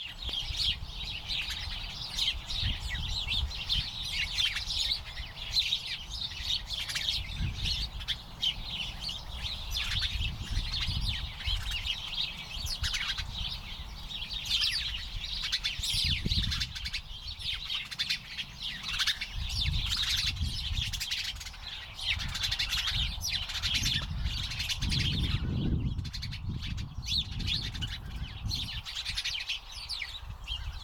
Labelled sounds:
House Sparrow (Passer domesticus)
- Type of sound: call
- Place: Palmers Cross, Surrey, England, United Kingdom
- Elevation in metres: 90
- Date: 2019-10-20 07:30